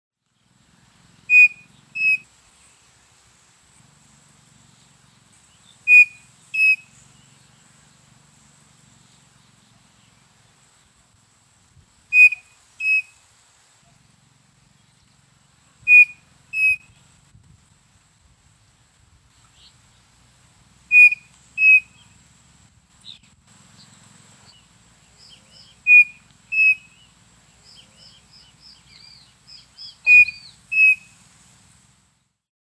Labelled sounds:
Striped Cuckoo (Tapera naevia)
- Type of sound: song
- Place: Nieuw Amsterdam, Commewijne, Suriname
- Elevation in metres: 10
- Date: 2019-06-15 11:30